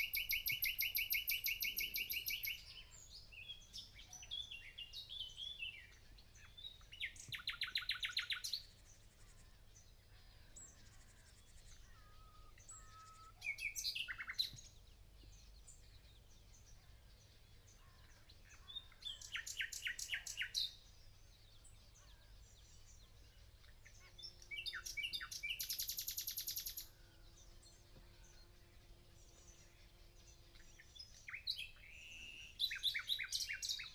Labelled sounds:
Common Nightingale (Luscinia megarhynchos)
- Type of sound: song